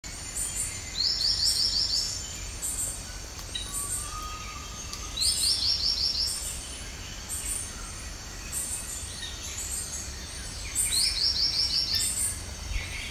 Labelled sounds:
White-lored Tyrannulet (Ornithion inerme)
- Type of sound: call
- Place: Centro de Investigación y Conservación de Río Los Amigos (CICRA), Peru
- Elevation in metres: 260
- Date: 2018-07-08 06:30